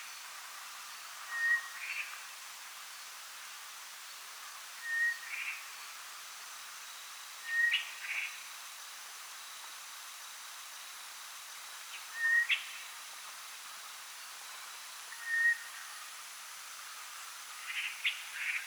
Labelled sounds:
Rwenzori Batis (Batis diops)